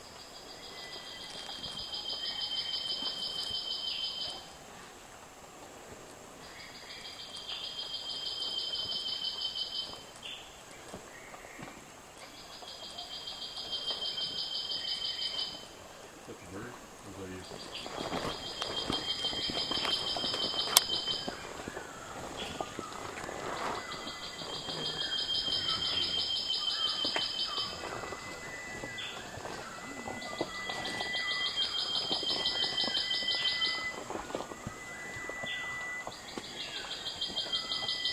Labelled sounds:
Ochre-collared Monarch (Arses insularis)
- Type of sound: call